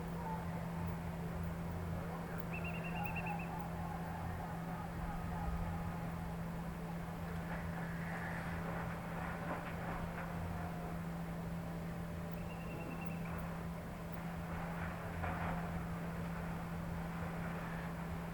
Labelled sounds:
Eurasian Whimbrel (Numenius phaeopus)